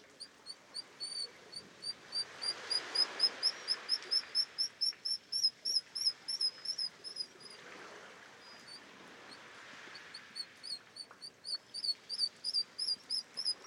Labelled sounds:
Black Guillemot (Cepphus grylle)